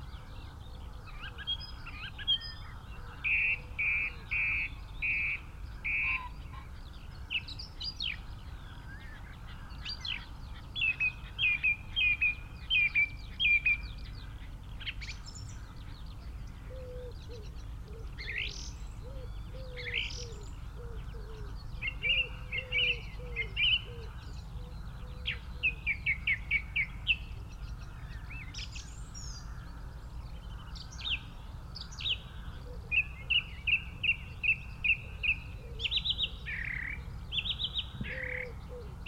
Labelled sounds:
Song Thrush (Turdus philomelos)
- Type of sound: song